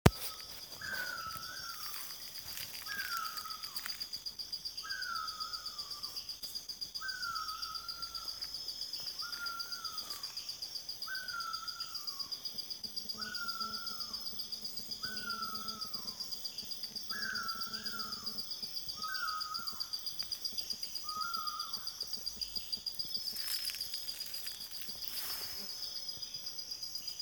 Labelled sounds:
Sri Lanka Bay Owl (Phodilus assimilis)
- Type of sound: call
- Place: Agumbe, Udupi, Karnataka, India
- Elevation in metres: 650
- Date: 2016-09-19 20:30
- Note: Up in the canopy, calling continuously for a long time